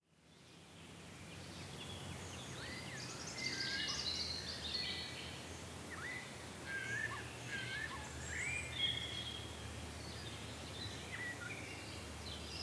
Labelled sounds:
Common Blackbird (Turdus merula)
- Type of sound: mimicry/imitation, song
- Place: Naturpark Stromberg-Heuchelberg, Baden-Württemberg, Germany
- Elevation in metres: 400
- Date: 2020-03-28 17:20
- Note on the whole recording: Unattended recording from frequently used forest track in mixed forest. High-pass filter 75 Hz 48 dB, 400 Hz 6 dB, Volume +10 dB. Equipment: Sony PCM-D100. Extract from XC561948. Not exact location due to conservation. Under the wings of Northern Goshawk - Soundscapes